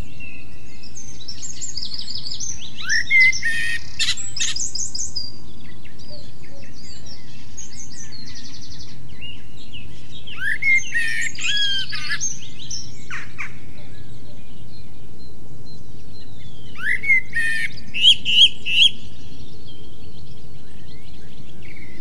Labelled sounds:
Common Blackbird (Turdus merula)
- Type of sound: song